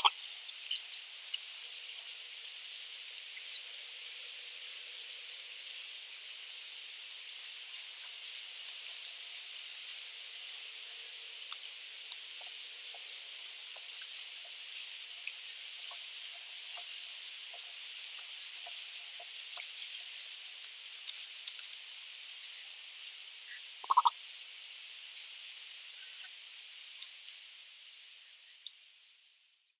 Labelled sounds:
Eurasian Bittern (Botaurus stellaris)
- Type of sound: call
- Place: Engures ezers, Latvia
- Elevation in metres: 0
- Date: 2017-05-20 17:15